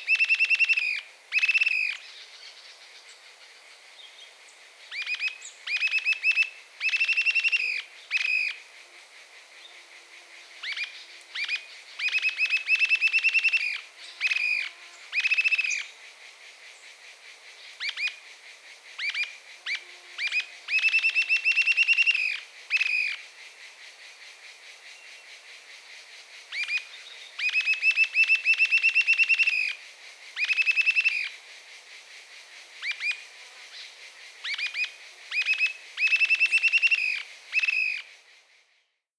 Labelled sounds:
Rufous-tailed Jacamar (Galbula ruficauda)
- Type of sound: song